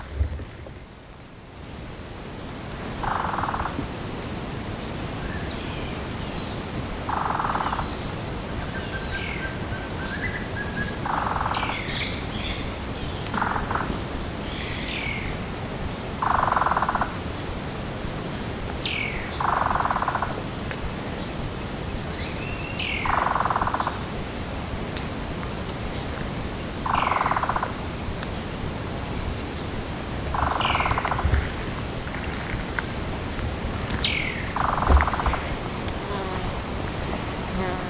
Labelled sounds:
Surucua Trogon (Trogon surrucura)
- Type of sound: alarm call
- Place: Parque Provincial Cruce Caballero, Misiones, Argentina
- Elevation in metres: 650
- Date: 2019-03-23 18:30